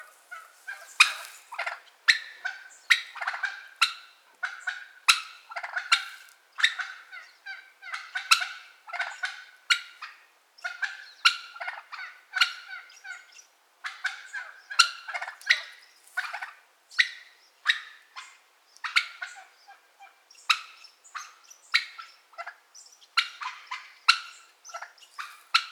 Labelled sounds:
Wild Turkey (Meleagris gallopavo)
- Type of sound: call, call from birds at roost
- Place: Troy, Lincoln County, Montana, United States
- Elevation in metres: 650
- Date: 2020-08-29 6:40